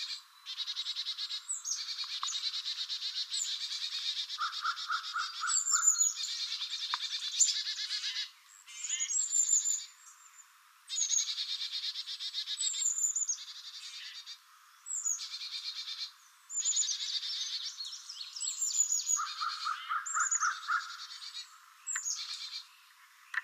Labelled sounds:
Carolina Chickadee (Poecile carolinensis)